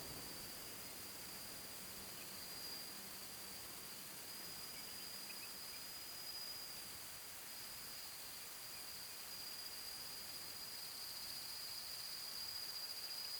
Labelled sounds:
Eurasian Stone-curlew (Burhinus oedicnemus)
- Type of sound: song